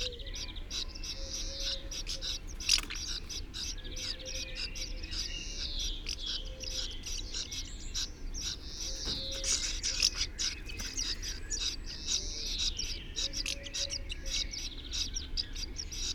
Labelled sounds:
Common House Martin (Delichon urbicum)